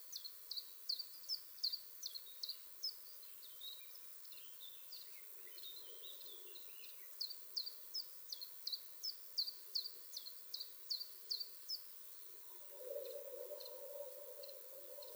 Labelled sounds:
Common Chiffchaff (Phylloscopus collybita)